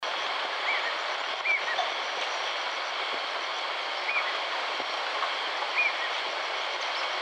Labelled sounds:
Sulawesi Serpent Eagle (Spilornis rufipectus)
- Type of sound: flight call
- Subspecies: rufipectus
- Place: Tambun, West Dumoga, North Sulawesi, Indonesia
- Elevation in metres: 160
- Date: 2014-08-20 08:55